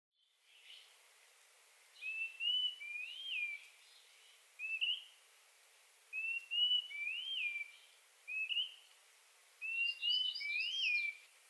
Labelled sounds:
Greater Pewee (Contopus pertinax)
- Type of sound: call, song
- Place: Madera Canyon, Santa Cruz Co., Arizona, United States
- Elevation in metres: 1500
- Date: 2013-04-29 13:20